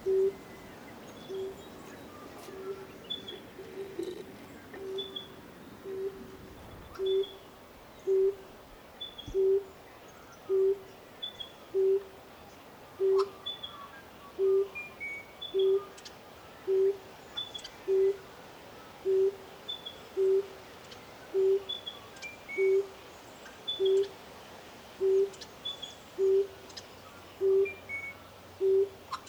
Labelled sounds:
Brush Bronzewing (Phaps elegans)
- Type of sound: song